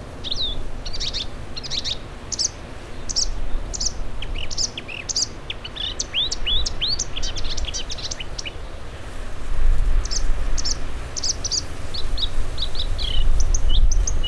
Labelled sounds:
Marsh Warbler (Acrocephalus palustris)
- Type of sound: song